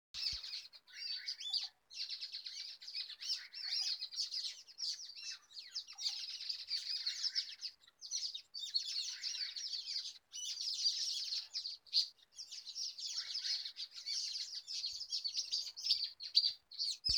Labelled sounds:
Speckled Mousebird (Colius striatus)
- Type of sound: call
- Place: tawi conservancy, amboseli, Kenya
- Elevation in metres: 1200
- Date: 2017-06-06
- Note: a group of bird seen on top of a bush